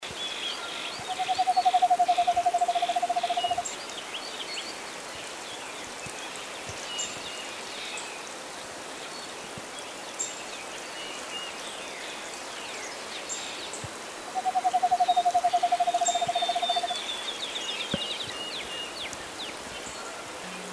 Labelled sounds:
Eastern Screech Owl (Megascops asio)
- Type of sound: call
- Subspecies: asio
- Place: Kyker Bottoms Wildlife Refuge, Maryville, Tennessee, United States
- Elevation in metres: 150
- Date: 2009-02-22
- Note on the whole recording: From a nest box next to a creek